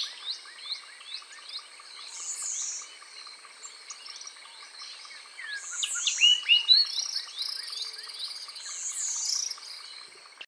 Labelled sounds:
Blue-black Grassquit (Volatinia jacarina)
- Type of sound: song